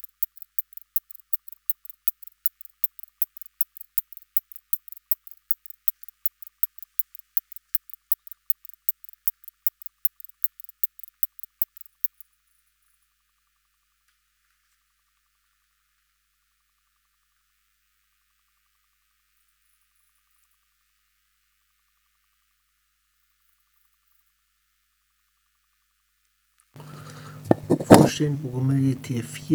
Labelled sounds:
Hvar Saw Bush-cricket (Barbitistes kaltenbachi)
- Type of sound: calling song